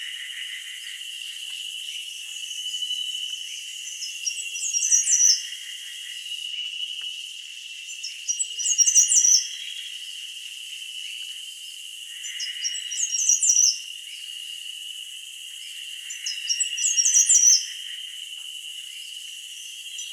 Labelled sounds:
White-lored Warbler (Myiothlypis conspicillata)
- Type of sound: song